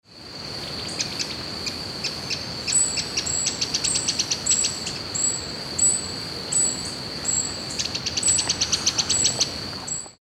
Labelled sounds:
White-throated Tyrannulet (Mecocerculus leucophrys)
- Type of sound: call
- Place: Jujuy: PN Calilegua, Argentina
- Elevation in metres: 1500
- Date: 2000-01-31 11:30
- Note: Tape ref. A 318-324